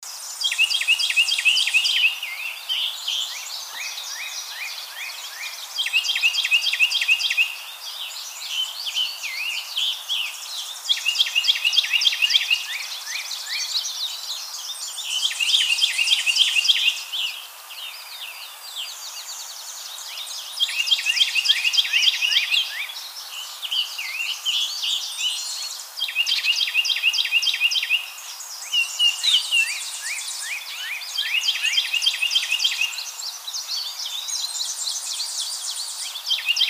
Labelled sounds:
Carolina Wren (Thryothorus ludovicianus)
- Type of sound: song
- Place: Elsen's Hill, DuPage County, Illinois, United States
- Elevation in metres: 240
- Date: 2016-05-16 06:41
- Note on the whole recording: Same individual as XC316923